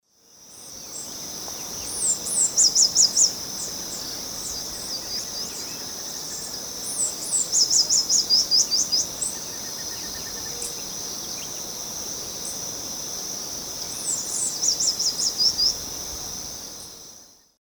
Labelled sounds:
Black-capped Sparrow (Arremon abeillei)
- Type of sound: song
- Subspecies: nigriceps
- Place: Zamora-Chinchipe: El Chorro area, SE of Zumba, Ecuador
- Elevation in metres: 840